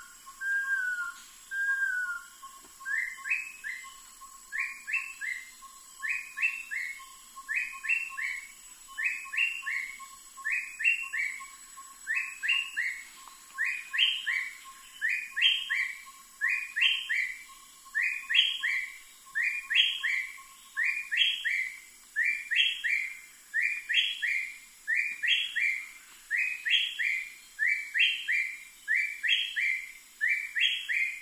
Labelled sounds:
Barred Long-tailed Cuckoo (Cercococcyx montanus)